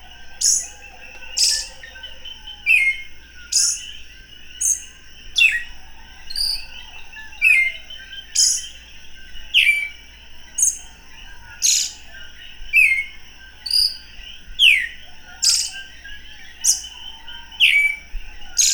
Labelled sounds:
Red-legged Thrush (Turdus plumbeus)
- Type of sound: song